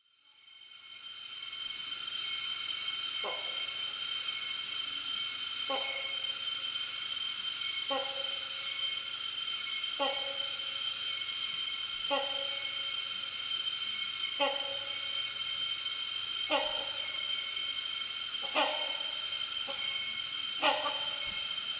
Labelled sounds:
Rhinoceros Hornbill (Buceros rhinoceros)
- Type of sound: call, duet
- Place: Taman Negara, Sungai Relau, Merapoh, Pahang, Malaysia
- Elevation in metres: 180
- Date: 2014-03-05 16:00